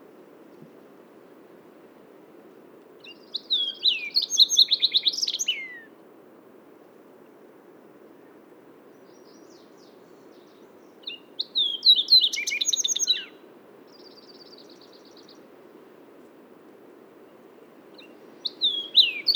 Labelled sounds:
Thick-billed Fox Sparrow (Passerella megarhyncha)
- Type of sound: song